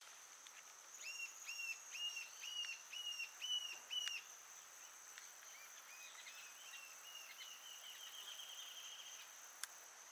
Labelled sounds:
Rufous-tailed Jacamar (Galbula ruficauda)
- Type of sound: duet, song
- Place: Hotel Fazenda Mato Grosso, Coxipo, Mato Grosso, Brazil
- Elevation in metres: 160
- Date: 2017-04-05 08:30